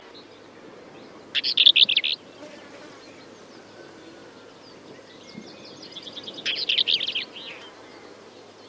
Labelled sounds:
Eastern Black-eared Wheatear (Oenanthe melanoleuca)
- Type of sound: song
- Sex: male
- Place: Lesbos Prefecture, North Aegean, Egeo, Greece
- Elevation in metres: 300
- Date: 2014-04-21 11:00